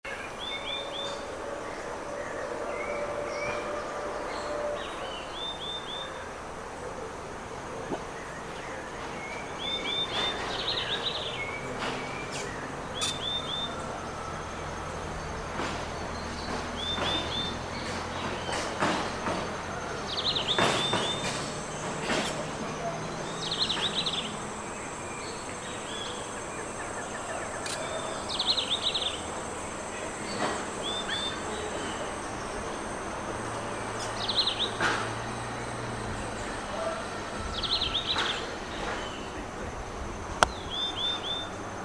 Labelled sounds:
Velvet-fronted Euphonia (Euphonia concinna)
- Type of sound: call
- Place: La Mesa, Colombia
- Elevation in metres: 2000
- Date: 2010-01-20 11:00
- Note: altitude is approx. 3-not call